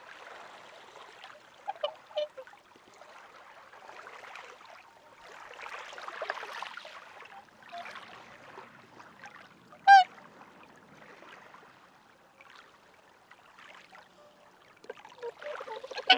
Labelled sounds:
Whooper Swan (Cygnus cygnus)
- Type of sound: call
- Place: Lake Kussharo, Teshikaga, Hokkaido Prefecture, Japan
- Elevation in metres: 140
- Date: 2023-12-15 08:30